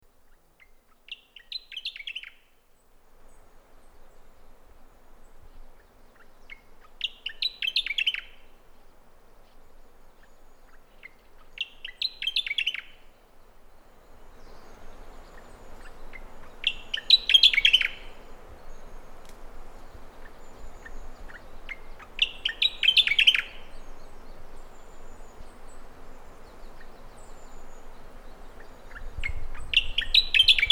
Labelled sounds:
Gray's Grasshopper Warbler (Helopsaltes fasciolatus)
- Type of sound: song
- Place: Bishui National Nature Reserve area (1), Heilongjiang, China
- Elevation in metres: 300
- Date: 2012-07-06 05:15
- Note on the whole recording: Singing from a small dense tree at the edge of mature riverine woodland. Same individual as on XC113672